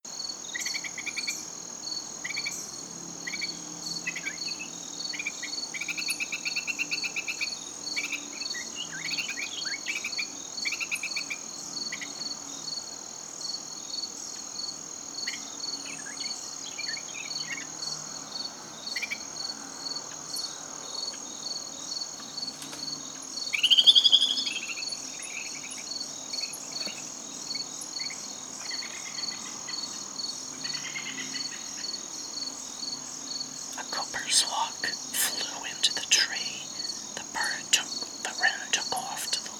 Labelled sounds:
Carolina Wren (Thryothorus ludovicianus)
- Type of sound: alarm call, call
- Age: juvenile
- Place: Middletown, Monmouth County, New Jersey, United States
- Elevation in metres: 30
- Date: 2016-08-06 05:56
- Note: 2 birds: One young male (tails not fully grown) song attempts, young female alarm calls, in brush pile next to the house, loud alarm as Cooper's Hawk arrives in tree above the brush pile